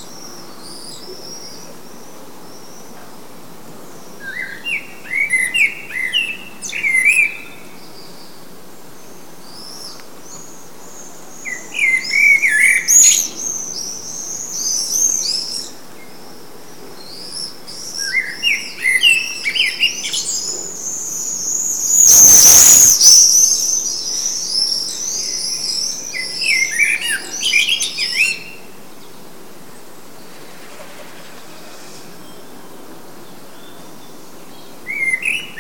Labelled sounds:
Common Blackbird (Turdus merula)
- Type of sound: song